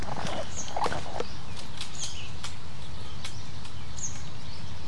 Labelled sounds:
Eastern Yellow Wagtail (Motacilla tschutschensis)
- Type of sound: call
- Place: Oman, Muscat, Al Qurm Park
- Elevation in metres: 0
- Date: 2022-11-18 13:30